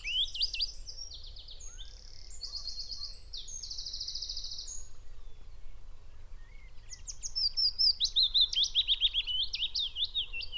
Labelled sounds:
Willow Warbler (Phylloscopus trochilus)
- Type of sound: song